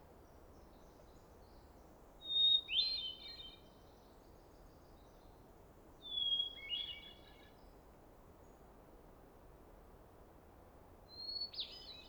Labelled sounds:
Hermit Thrush (Catharus guttatus)
- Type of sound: song